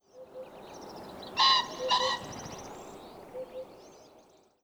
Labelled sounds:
Common Pheasant (Phasianus colchicus)
- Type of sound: song
- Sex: male
- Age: adult
- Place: La Moraña (near Crespos), Ávila, Castile and León, Spain
- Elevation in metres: 950
- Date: 2023-05-12 08:00